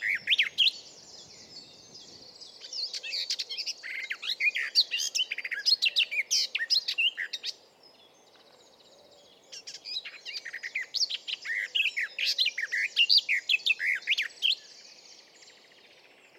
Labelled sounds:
Garden Warbler (Sylvia borin)
- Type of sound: song